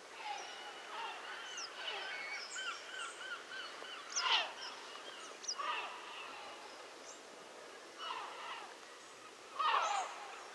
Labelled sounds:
Western Yellow Wagtail (Motacilla flava)
- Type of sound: flight call